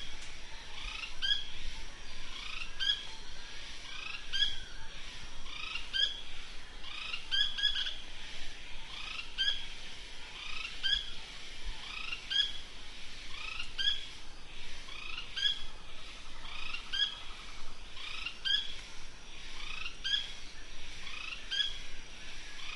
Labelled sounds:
Chestnut-throated Spinetail (Synallaxis cherriei)
- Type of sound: song